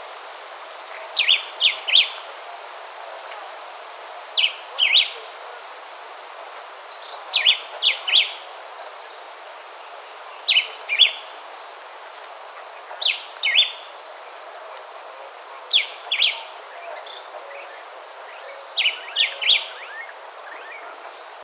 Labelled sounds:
Black-whiskered Vireo (Vireo altiloquus)
- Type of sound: song